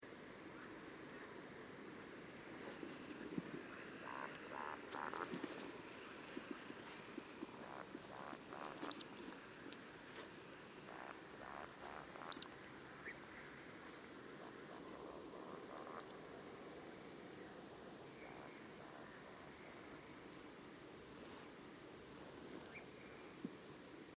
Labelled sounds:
Eurasian Woodcock (Scolopax rusticola)
- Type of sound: flight call
- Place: Goirle, Goirle, Noord-Brabant, Netherlands
- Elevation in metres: 20
- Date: 2019-06-23 23:00